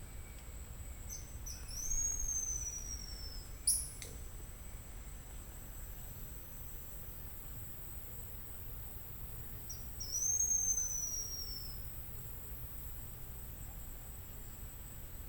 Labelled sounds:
Red-capped Manakin (Ceratopipra mentalis)
- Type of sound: song, wing snap
- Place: Pipeline Road, Soberania National Park, Panama
- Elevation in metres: 70
- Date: 2017-03-09 08:19